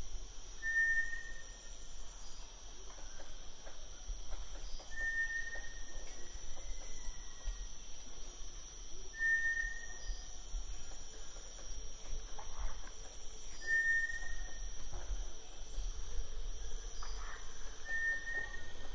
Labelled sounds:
Bartlett's Tinamou (Crypturellus bartletti)
- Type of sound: song